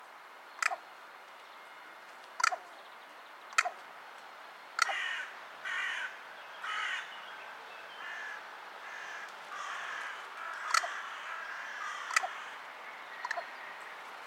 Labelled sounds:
Carrion Crow (Corvus corone)
- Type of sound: call
- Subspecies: corone
- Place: Jardin des Plantes, Paris, Paris, Île-de-France, France
- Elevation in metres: 40
- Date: 2019-03-23 12:00
- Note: Ringed bird G004 calling from a tree amongst the local roost